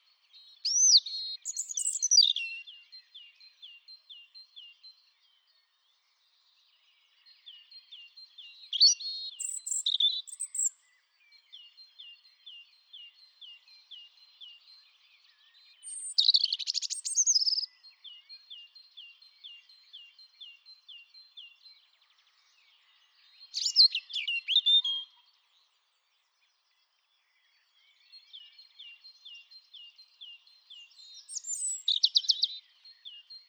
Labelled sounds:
European Robin (Erithacus rubecula)
- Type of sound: song
- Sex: male
- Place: Mézières-en-Brenne, Indre, Centre-Val de Loire, France
- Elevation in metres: 110
- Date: 2021-04-13 07:06